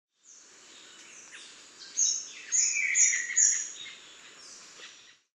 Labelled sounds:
Yellow-margined Flatbill (Tolmomyias flavotectus)